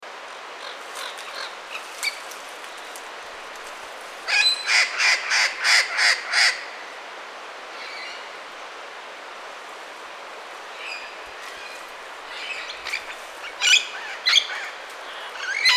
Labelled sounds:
Lilac-crowned Amazon (Amazona finschi)
- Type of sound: call
- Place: Barranca El Choncho, Jalisco, Mexico
- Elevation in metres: 340
- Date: 2015-04-03 10:09
- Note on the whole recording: Calling from perch